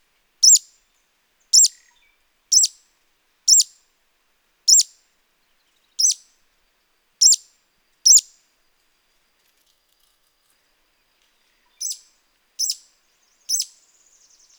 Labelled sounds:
Inca Flycatcher (Leptopogon taczanowskii)
- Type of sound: call